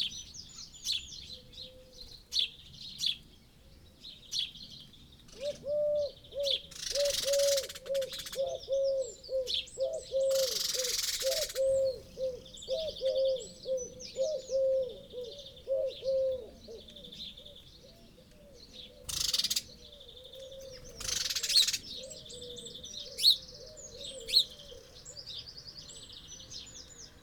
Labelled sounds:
House Sparrow (Passer domesticus)
- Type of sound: call